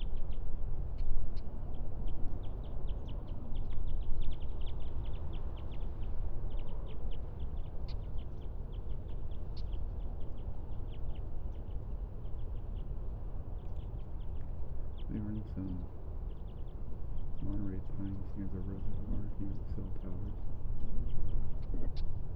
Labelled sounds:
Red Crossbill (Loxia curvirostra)